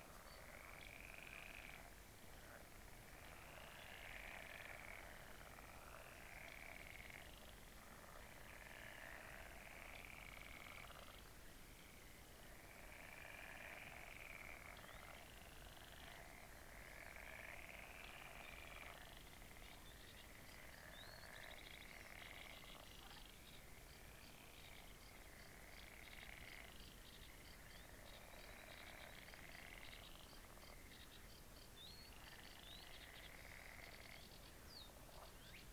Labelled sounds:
Baillon's Crake (Zapornia pusilla)
- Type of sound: song